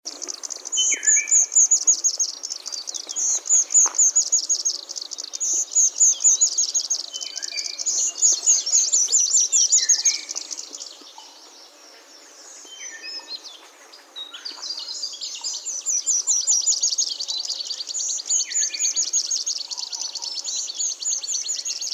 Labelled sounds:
Stripe-throated Jery (Neomixis striatigula)
- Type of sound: song
- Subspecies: pallidior
- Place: Ifaty (Mossa park), ca 26 km N of Toliara, Toliara Prov., Madagascar
- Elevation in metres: 10
- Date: 2007-11-24 06:50
- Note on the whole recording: Natural song of this subspecies, very distinct from the nominate (but more similar to sclateri of NE)